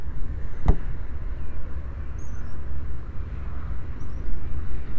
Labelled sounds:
Common Sandpiper (Actitis hypoleucos)
- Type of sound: flight call
- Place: Harlingen, Harlingen, Friesland, Netherlands
- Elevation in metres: 0
- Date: 2023-05-02 17:00